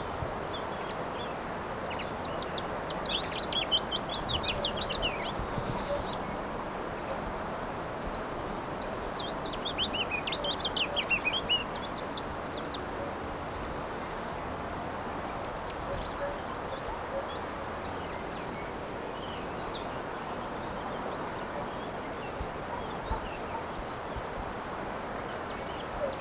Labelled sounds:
Willow Warbler (Phylloscopus trochilus)
- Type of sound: song